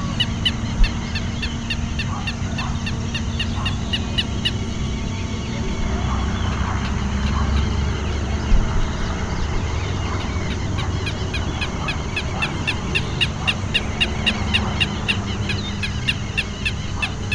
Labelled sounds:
Southern Lapwing (Vanellus chilensis)